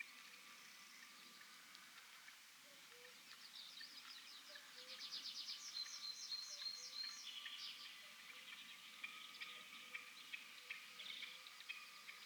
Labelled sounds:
Rock Partridge (Alectoris graeca)
- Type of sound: subsong